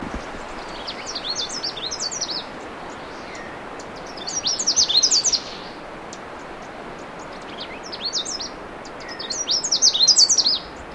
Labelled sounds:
Canada Warbler (Cardellina canadensis)
- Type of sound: song
- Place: Katahdin Woods & Waters National Monument, Swift Brook Road, Penobscot County, Maine, United States
- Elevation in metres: 200
- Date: 2017-06-14 07:53
- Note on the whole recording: Recorded along the edge of Swift Brook Road east of the fork to Lunksoos Camps/Sandbank Campsite. Mixed hardwood forest with swampy areas. Equipment: Sony PCM-M10 recorder and a Sennheiser ME67 microphone. Edits to the file: trimmed and normalized to -3 dB